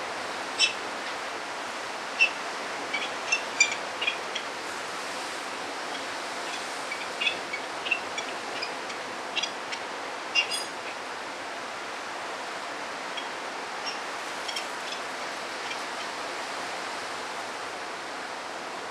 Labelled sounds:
White-tailed Tropicbird (Phaethon lepturus)
- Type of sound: flight call